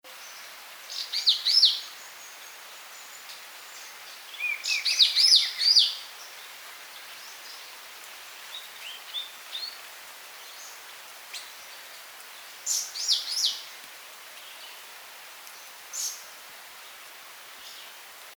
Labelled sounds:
Yellow-green Grosbeak (Caryothraustes canadensis)
- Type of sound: song
- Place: Green Trail, Reserva Ecológica de Guapiaçu, RJ, Brazil
- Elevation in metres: 170
- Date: 2017-09-10 09:00
- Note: Pair foraging together in canopy of mature Atlantic rain forest, about 60ft from me